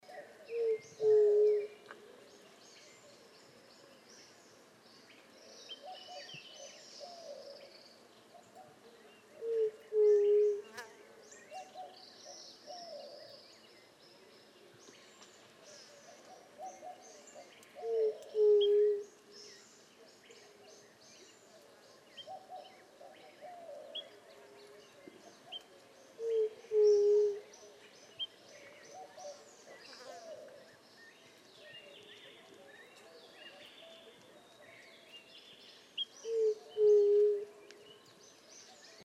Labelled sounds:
White-tipped Dove (Leptotila verreauxi)
- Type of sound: song
- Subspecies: angelica
- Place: Parque La Colorada, Álamos, Sonora, Mexico
- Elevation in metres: 400
- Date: 2018-07-24 17:55
- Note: L. v. santiago now = angelica